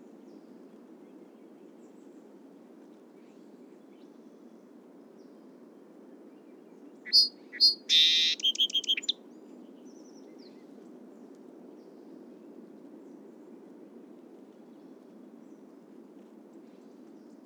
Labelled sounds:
Song Sparrow (Melospiza melodia)
- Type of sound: song